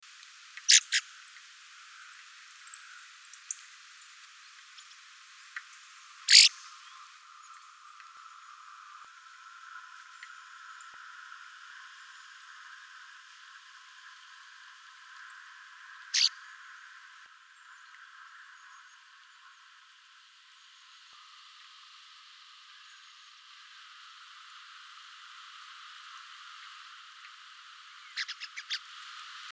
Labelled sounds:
Ring Ouzel (Turdus torquatus)
- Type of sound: flight call
- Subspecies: torquatus
- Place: Forêt de Sénart (near Draveil), Essonne, Île-de-France, France
- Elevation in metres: 90
- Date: 2013-09-28 10:00
- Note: During migratory flight